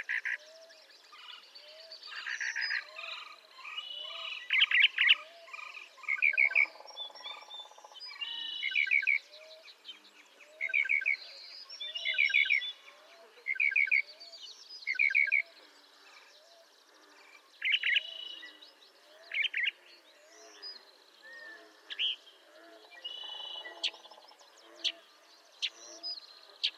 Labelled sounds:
Northern Mockingbird (Mimus polyglottos)
- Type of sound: song